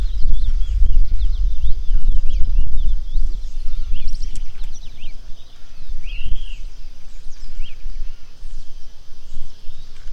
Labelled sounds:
Bran-colored Flycatcher (Myiophobus fasciatus)
- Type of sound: call
- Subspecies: flammiceps
- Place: Bacia 157, Santarém, PA, Brazil
- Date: 2011-02-02 06:30